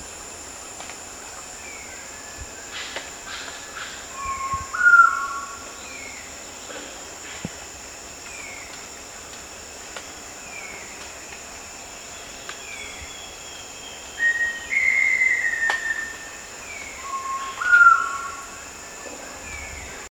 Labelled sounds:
Elusive Antpitta (Grallaria eludens)
- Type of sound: song